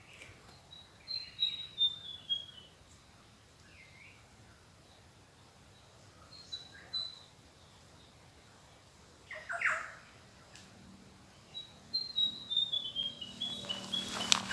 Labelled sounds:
Northern Fantail (Rhipidura rufiventris)
- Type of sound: song
- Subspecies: isura
- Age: adult
- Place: Lee Point, Darwin Municipality, Northern Territory, Australia
- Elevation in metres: 10
- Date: 2021-12-12 10:57